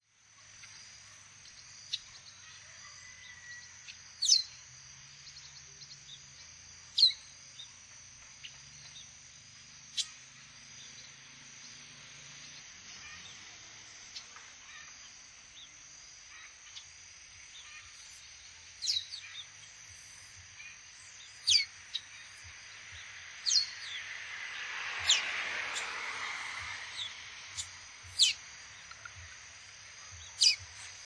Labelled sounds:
Chestnut-capped Blackbird (Chrysomus ruficapillus)
- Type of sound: call
- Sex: male
- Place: Alto dos Ypes, Mogi-Guaçu-SP, Brazil
- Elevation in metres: 650
- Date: 2018-07-15 11:29
- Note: Indivíduo macho emitindo chamados. Ave pousada em arbusto na beira da Lagoa Guaçu